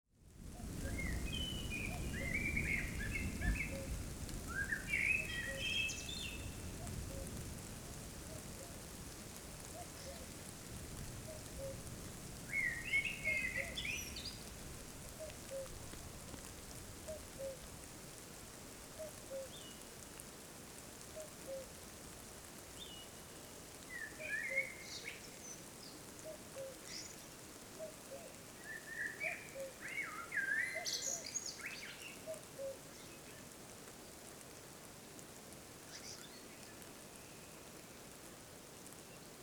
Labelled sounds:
Common Blackbird (Turdus merula)
- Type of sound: song
- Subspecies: aterrimus
- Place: Khakestar, Razavi Khorasan Province, Iran
- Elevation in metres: 2000
- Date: 2022-05-02 15:35